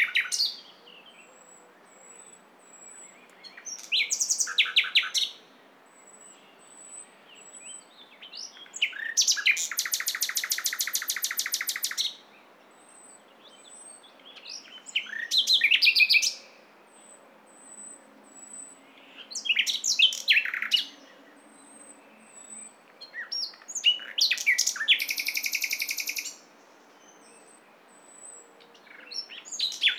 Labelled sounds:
Common Nightingale (Luscinia megarhynchos)
- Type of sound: song